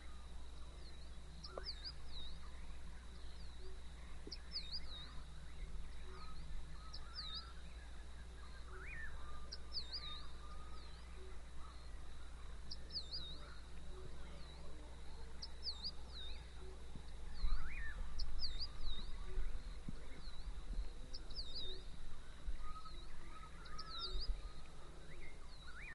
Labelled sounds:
Spot-tailed Nightjar (Hydropsalis maculicaudus)
- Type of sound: song